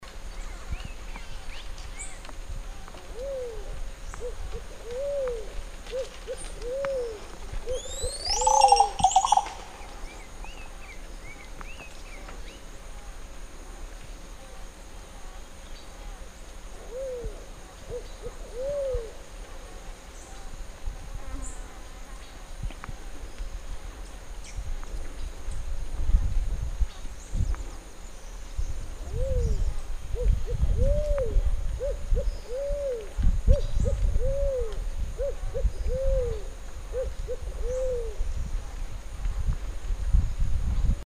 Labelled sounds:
Pale-vented Pigeon (Patagioenas cayennensis)
- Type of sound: song
- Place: Careiro, Amazonas, Brazil
- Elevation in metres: 40
- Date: 2012-11-01 08:30